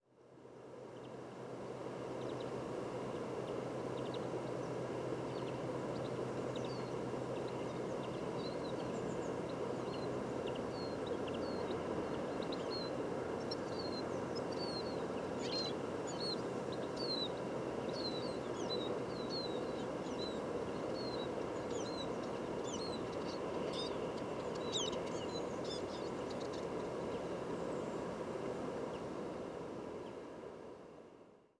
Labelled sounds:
Eurasian Siskin (Spinus spinus)
- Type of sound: call, flight call
- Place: Landsort, Nynäshamn Municipality, Stockholms län, Sweden
- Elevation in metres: 10
- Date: 2023-10-03 10:00